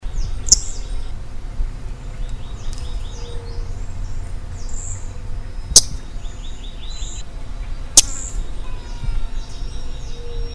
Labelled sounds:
Red-billed Emerald (Chlorostilbon gibsoni)
- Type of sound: song
- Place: Parque Nacional Natural Macuira, Colombia
- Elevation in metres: 500
- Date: 2005-07-05 08:00